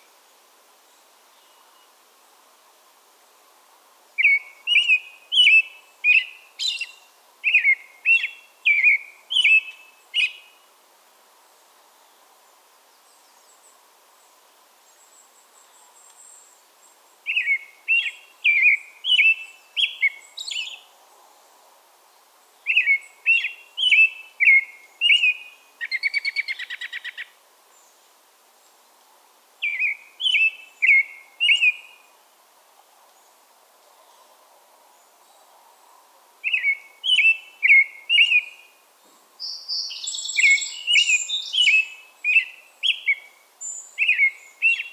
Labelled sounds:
American Robin (Turdus migratorius)